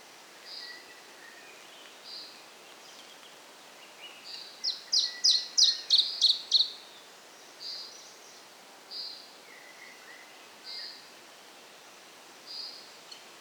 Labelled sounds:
Common Chiffchaff (Phylloscopus collybita)
- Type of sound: song